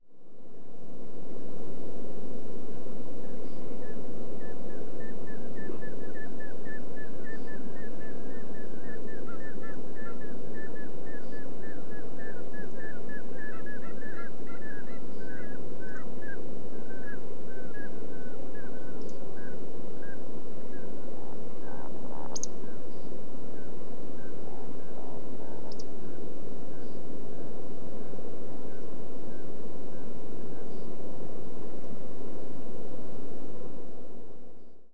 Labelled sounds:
Common Scoter (Melanitta nigra)
- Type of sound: nocturnal flight call
- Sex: female, male
- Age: adult, uncertain
- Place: Landsort, Nynäshamn Municipality, Stockholms län, Sweden
- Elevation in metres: 10
- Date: 2022-04-28 03:00